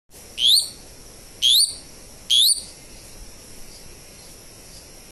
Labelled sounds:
Yellow-olive Flatbill (Tolmomyias sulphurescens)
- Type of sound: song
- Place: Alrededores Paso Centurión, Cerro Largo, Uruguay
- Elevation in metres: 70
- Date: 2015-03-09 18:00